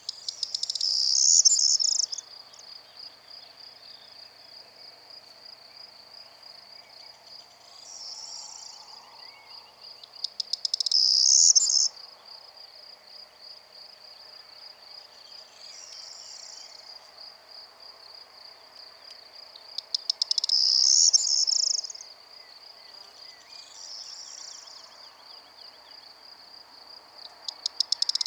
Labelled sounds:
Corn Bunting (Emberiza calandra)
- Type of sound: song